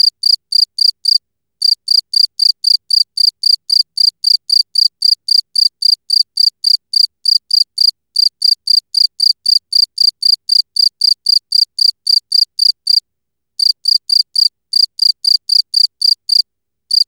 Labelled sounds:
Field Cricket (Gryllus campestris)
- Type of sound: calling song